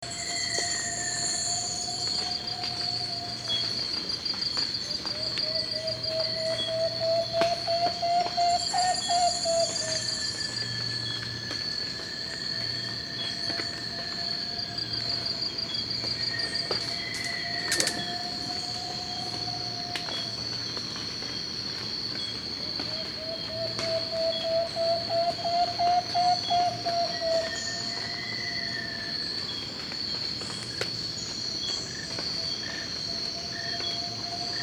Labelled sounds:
Plain-backed Antpitta (Grallaria haplonota)
- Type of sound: song
- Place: Henri Pittier National Park, Mario Briceno Iragorry, Aragua, Venezuela
- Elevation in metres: 1200
- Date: 2009-02-11 07:00